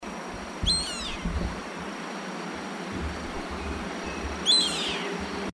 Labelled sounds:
Yellow-headed Caracara (Milvago chimachima)
- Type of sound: flight call
- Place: Cafelândia, São Paulo, Brazil
- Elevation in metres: 480
- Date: 2010-11-10 16:30